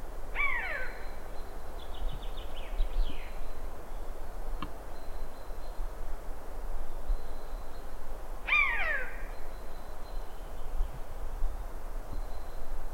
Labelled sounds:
Eurasian Jay (Garrulus glandarius)
- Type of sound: call